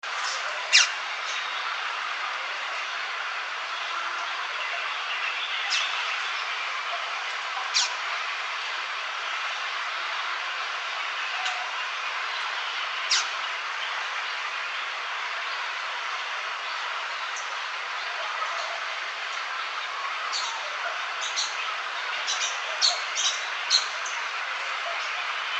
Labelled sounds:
Mali Firefinch (Lagonosticta virata)
- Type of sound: call
- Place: Parc national de Bamako, Mali
- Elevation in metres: 360
- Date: 2015-10-10 08:36